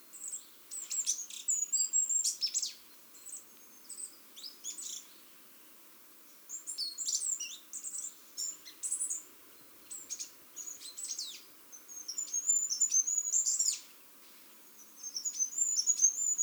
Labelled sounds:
Goldcrest (Regulus regulus)
- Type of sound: song